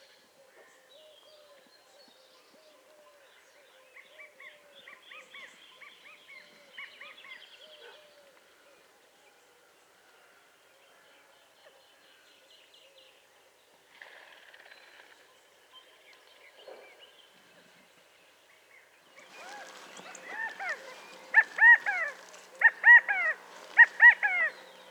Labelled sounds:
California Quail (Callipepla californica)
- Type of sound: song